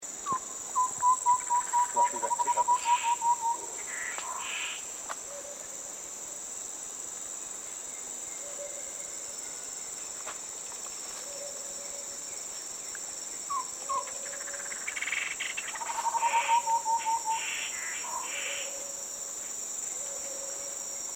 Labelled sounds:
Fluffy-backed Tit-Babbler (Macronus ptilosus)
- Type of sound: call, song
- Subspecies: reclusus
- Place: Sabah: "Borneo Rainforest Lodge", 64 km W Lahad Datu, Borneo, Malaysia
- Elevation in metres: 290
- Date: 1996-07-31
- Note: Ref.: Borneo2: 45:00-45:21